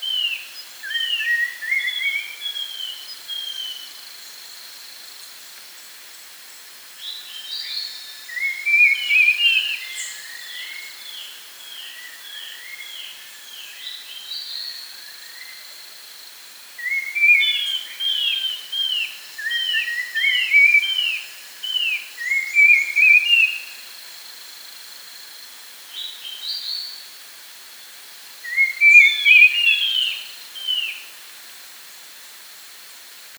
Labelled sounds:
Sulawesi Babbler (Pellorneum celebense)